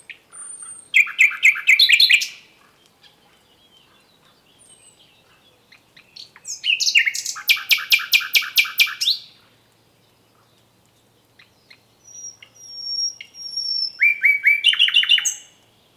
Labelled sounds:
Common Nightingale (Luscinia megarhynchos)
- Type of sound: song